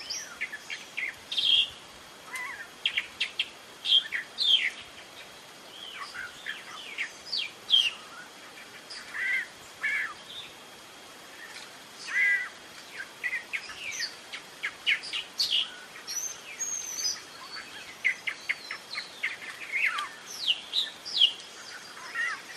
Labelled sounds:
Long-tailed Mockingbird (Mimus longicaudatus)